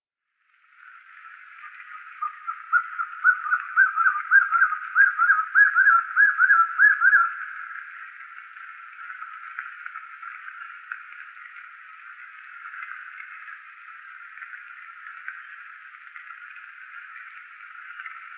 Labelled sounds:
Lyre-tailed Nightjar (Uropsalis lyra)
- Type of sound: song
- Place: Manu Andean Slope, Cuzco, Peru
- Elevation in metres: 1000
- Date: 2009-07-30 18:00
- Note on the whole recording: ID certainty 100%. (Archiv. tape 547 side A track 61 seq. A)